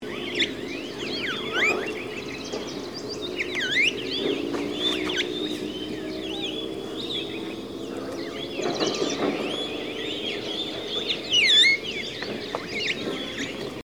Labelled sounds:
Tristram's Starling (Onychognathus tristramii)
- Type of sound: call, song
- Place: Dhofar Governorate, Oman
- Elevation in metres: 600
- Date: 2018-11-15 15:50